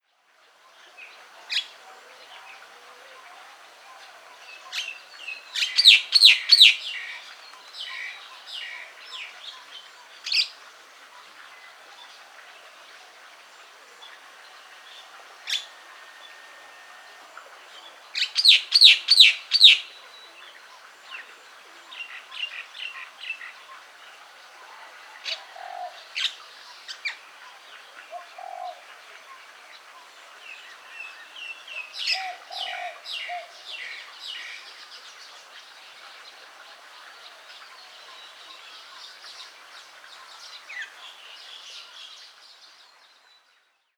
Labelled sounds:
Great Myna (Acridotheres grandis)
- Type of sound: song
- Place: Pong Ngam, Mae Sai District, Chiang Rai, Thailand
- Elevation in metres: 380
- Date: 2023-04-14 08:08